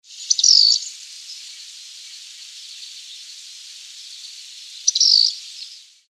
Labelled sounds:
Yellow-billed Tit-Tyrant (Anairetes flavirostris)
- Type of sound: song
- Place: Putre, I Region, Chile
- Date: 1999-11-02